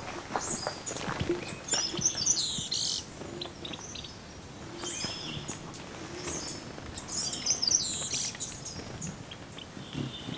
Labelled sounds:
Mountain Wren (Troglodytes solstitialis)